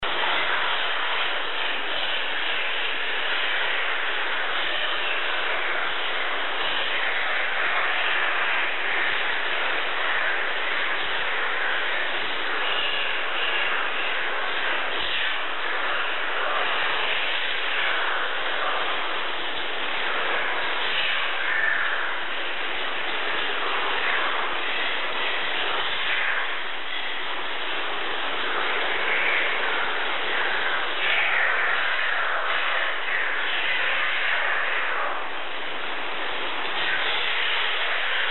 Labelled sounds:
Oilbird (Steatornis caripensis)
- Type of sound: song
- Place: Rio Claro, Doradal, Antioquia, Colombia
- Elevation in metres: 1500
- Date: 2009-07-04 10:00